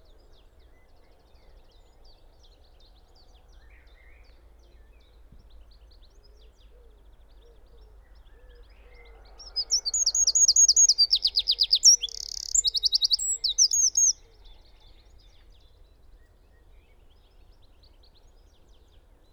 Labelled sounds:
Eurasian Wren (Troglodytes troglodytes)
- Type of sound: song